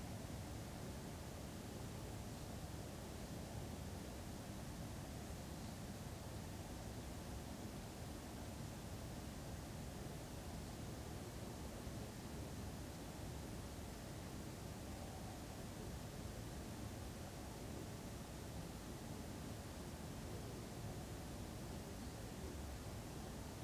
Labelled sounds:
Eurasian Eagle-Owl (Bubo bubo)